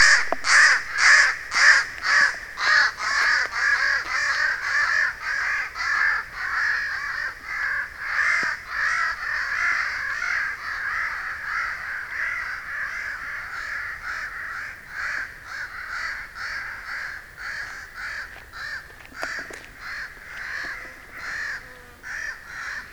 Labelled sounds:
Hispaniolan Palm Crow (Corvus palmarum)
- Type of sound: call
- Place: Alcoa Road near the old bauxite mine, Dominican Republic
- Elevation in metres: 1300
- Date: 2013-11-01 10:30
- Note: Hispaniolan Palm-crows heard and seen along the side of the road a few hundred meters west of the old bauxite mine at the top of the Alcoa Road. The birds were flying by us and then away from us during this recording. Seen well and photographed in an area with pinus occidentalis. Modifications: cropped at the end; no amplification. Equipment: Olympus LS-10 equipped with a Sennheiser MKE-400 short shotgun microphone